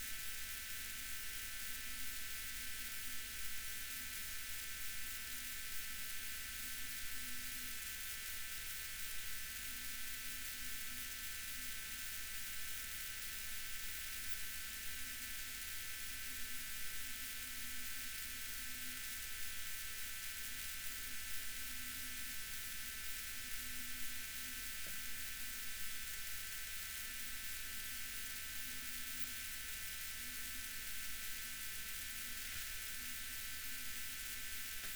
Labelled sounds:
Odontura glabricauda
- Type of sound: calling song